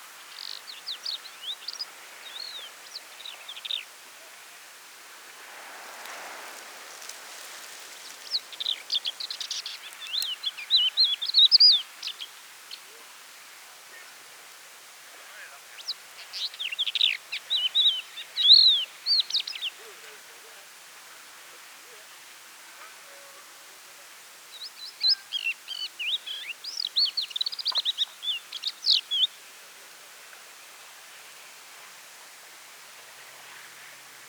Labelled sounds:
Thekla's Lark (Galerida theklae)
- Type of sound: imitation, song, imitations
- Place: Port-Vendres, Pyrénées-Orientales, Occitanie, France
- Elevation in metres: 50
- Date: 2018-05-20 06:30